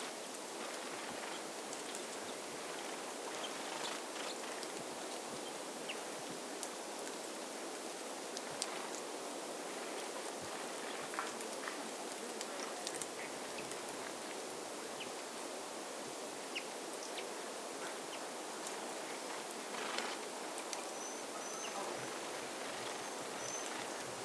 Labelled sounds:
Red Crossbill (Loxia curvirostra)